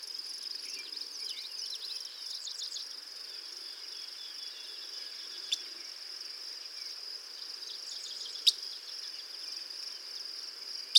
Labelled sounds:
Dickcissel (Spiza americana)